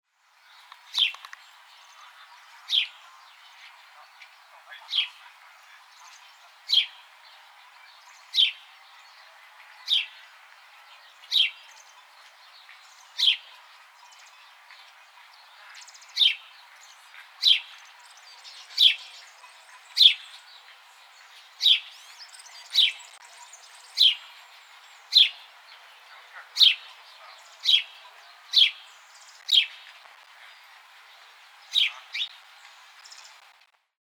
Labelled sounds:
Italian Sparrow (Passer italiae)
- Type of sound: song
- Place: Parco Urbano dell'Appia Antica (near Rome), Province of Rome, Lazio, Italy
- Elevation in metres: 80
- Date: 2013-03-09 14:30
- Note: Male and female, only male is calling/singing